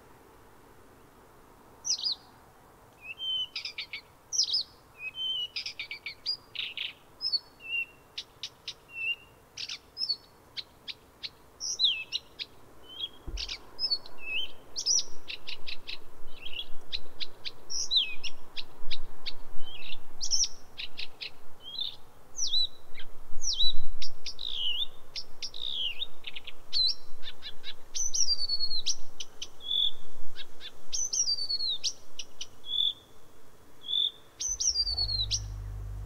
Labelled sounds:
Blyth's Reed Warbler (Acrocephalus dumetorum)